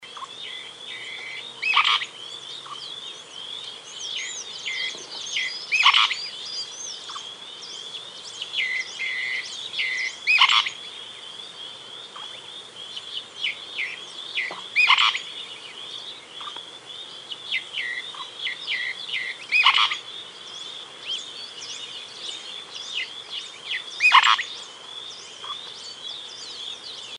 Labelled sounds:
Highland Elaenia (Elaenia obscura)
- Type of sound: ST1 song
- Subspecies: sordida
- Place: Parque Nacional da Serra do Cipó, Minas Gerais State, Brazil
- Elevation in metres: 1200
- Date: 1999-12-16 06:30
- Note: Rocky cerrado. In low bush with dense foliage